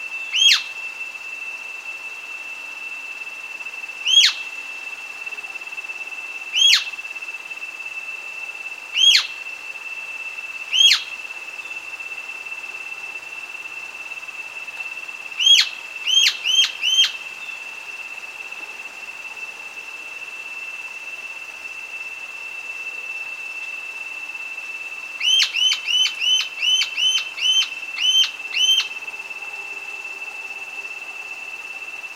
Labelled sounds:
Rufous-tailed Jacamar (Galbula ruficauda)
- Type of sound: song